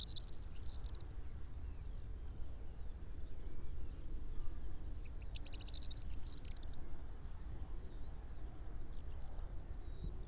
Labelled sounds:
Corn Bunting (Emberiza calandra)
- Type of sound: song